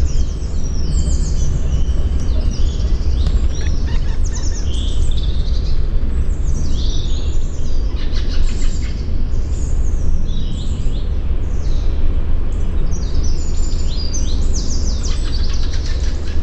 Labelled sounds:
Fieldfare (Turdus pilaris)